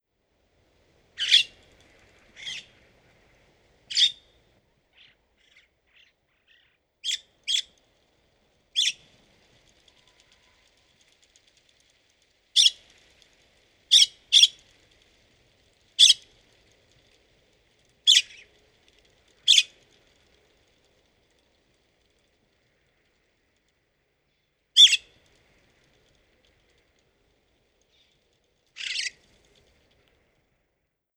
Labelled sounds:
White-cheeked Starling (Spodiopsar cineraceus)
- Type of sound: call
- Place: Muraviovka Park, Russian Federation
- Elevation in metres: 120
- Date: 2016-04-18 08:02